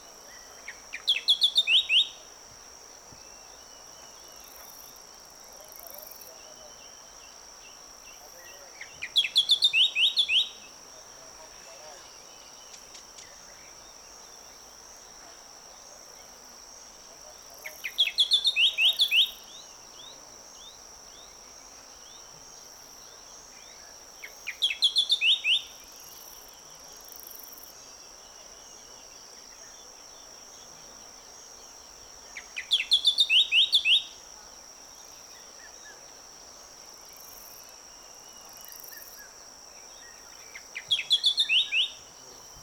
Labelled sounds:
Black-and-white Shrike-flycatcher (Bias musicus)
- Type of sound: song
- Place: Kinkiizi, Kanungu, Western Region, Uganda
- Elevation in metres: 1100
- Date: 2014-09-06 11:55
- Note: Ntungwe Lodge